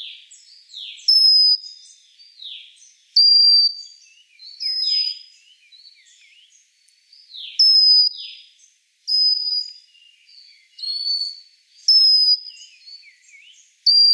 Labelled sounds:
Pygmy Cupwing (Pnoepyga pusilla)
- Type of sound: call